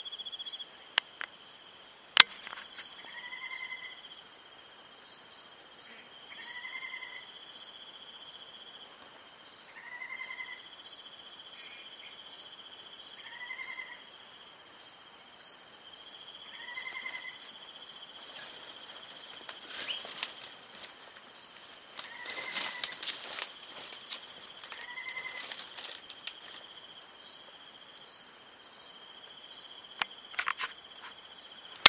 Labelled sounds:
White-crowned Tapaculo (Scytalopus atratus)